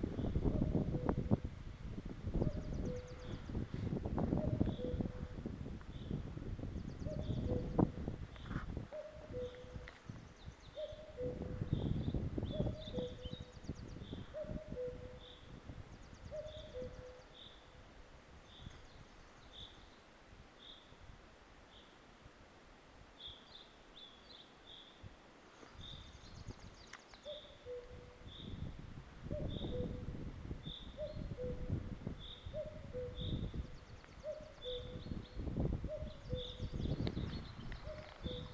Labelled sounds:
Marsh Tit (Poecile palustris)
- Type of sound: song